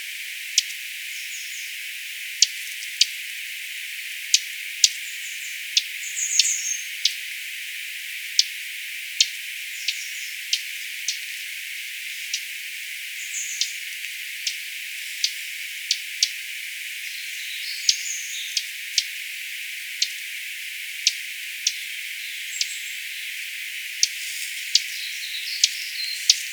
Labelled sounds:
Dusky Warbler (Phylloscopus fuscatus)
- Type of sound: call